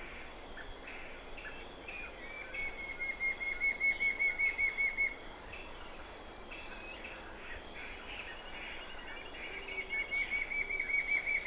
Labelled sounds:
Curve-billed Scythebill (Campylorhamphus procurvoides)
- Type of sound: song